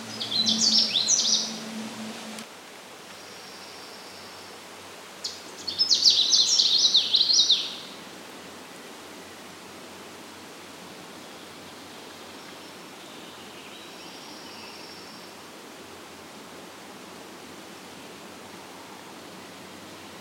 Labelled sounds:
Canada Warbler (Cardellina canadensis)
- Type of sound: song